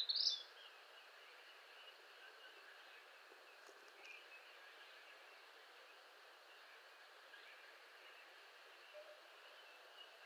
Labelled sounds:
Vermilion Flycatcher (Pyrocephalus obscurus)
- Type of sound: dawn song